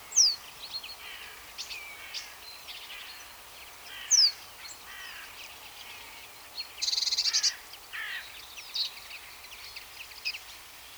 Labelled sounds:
Common Reed Bunting (Emberiza schoeniclus)
- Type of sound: flight call